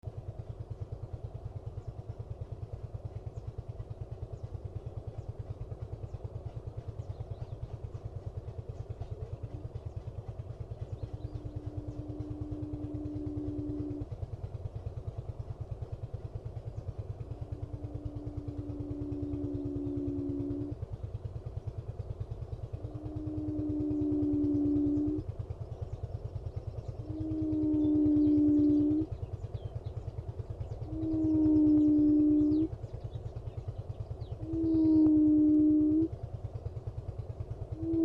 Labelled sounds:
Common Buttonquail (Turnix sylvaticus)
- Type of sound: song
- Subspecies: sylvaticus
- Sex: female
- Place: sidi moussa-oualidia, el jadida, marruecos, Morocco
- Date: 2017-06-21
- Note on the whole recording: Sesión de canto 20 de la que vendremos a llamar hembra primera. En la parcela donde grabé el día 21 de junio se dio la atípica circunstancia de que había dos hembras de torillo cantando a la vez pues sus territorios eran anexos el uno al otro. Ignoro si cuando las poblaciones de esta especie estaban sanas esa situación era o no más frecuente, pero a día de hoy no lo es en absoluto. Coloqué dos grabadoras intentando que cada uno de los aparatos coincidieran cerca del cantadero de cada uno de los ejemplares. La hembra primera se mostraba mucho más activa cantando que la segunda y su voz era más ronca con llamadas más prolongadas. En alguna ocasión se escucha a la otra hembra respondiendo en la lejanía. Por desgracia hay motores de gasolina cercanos que los lugareños utilizan para accionar bombas de agua con las que regar sus parcelas de cultivo, pero el audio tiene el suficiente interés ornitológico como para subirlo a la web aun con un fuerte filtraje el cual, por otra parte, no parece afectar al canto demasiado debido a su concreto rango de frecuencia sonora. El torillo andaluz tiene una interesante inversión en los papeles sexuales poco frecuente en las aves, ya que la hembra, que es más colorida y casi un tercio mayor que el macho, canta y defiende el territorio mientras que él es quien incuba y cuida de los polluelos